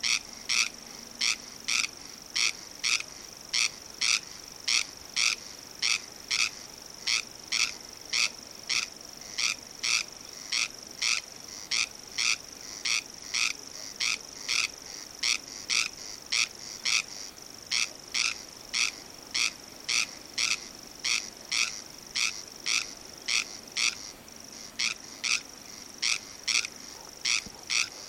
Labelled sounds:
Corn Crake (Crex crex)
- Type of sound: song
- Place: Kudowa-Zdrój, Kłodzko County, Lower Silesian Voivodeship, Poland
- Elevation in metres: 400
- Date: 2014-06-11 00:30